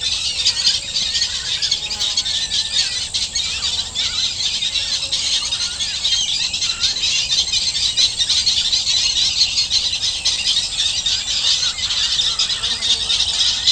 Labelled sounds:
Pygmy Cormorant (Microcarbo pygmaeus)
- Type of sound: begging call